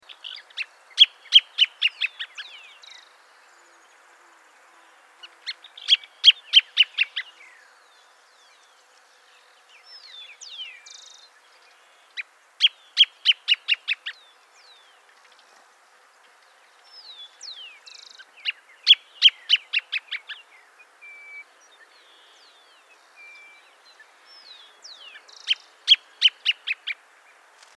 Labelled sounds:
Chestnut-backed Thornbird (Phacellodomus dorsalis)
- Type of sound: song
- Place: Lucma, Cajamarca, Peru
- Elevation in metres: 2400
- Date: 2010-01-14 07:00